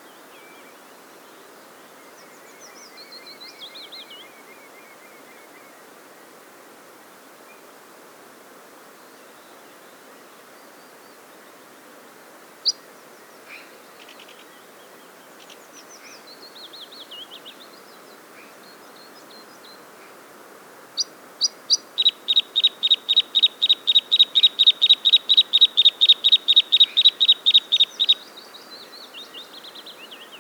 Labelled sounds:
Bluethroat (Luscinia svecica)
- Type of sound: song